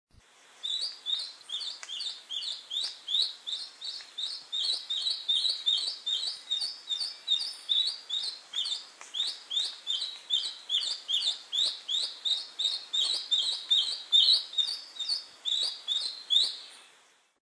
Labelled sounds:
Mountain Thrush (Turdus plebejus)
- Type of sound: song
- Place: Selva Negra, Nicaragua
- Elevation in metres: 0